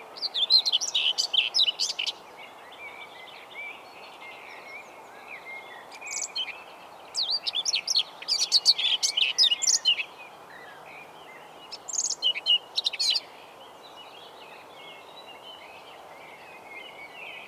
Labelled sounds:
Common Whitethroat (Curruca communis)